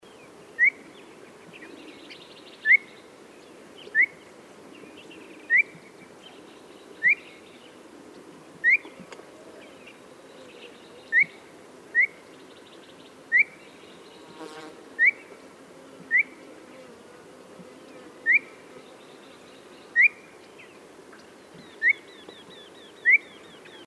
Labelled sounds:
Phainopepla (Phainopepla nitens)
- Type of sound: call
- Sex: male
- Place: Acton Grade Rd, Madera County, California, United States
- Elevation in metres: 600
- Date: 2019-03-15 10:02